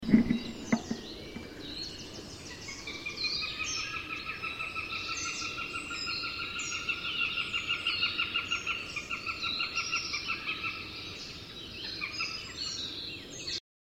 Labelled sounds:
Northern Goshawk (Accipiter gentilis)
- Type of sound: alarm call, flight call
- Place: Souclin, Ain, Auvergne-Rhône-Alpes, France
- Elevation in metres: 800
- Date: 2018-04-12 11:00